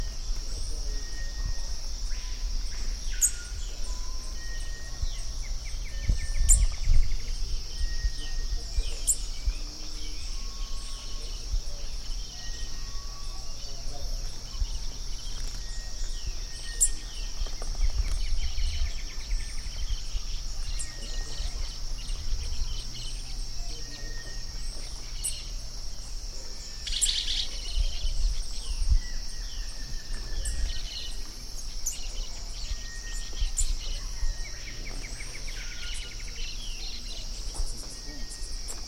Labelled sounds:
Opal-crowned Tanager (Tangara callophrys)
- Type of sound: call, flight call
- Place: Orellana, Ecuador
- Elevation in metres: 240
- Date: 2014-10-18 06:00
- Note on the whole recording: Contact calls between a couple of birds (building a nest in a bromeliad) near the YRS - Canopy Tower (Maxus Road)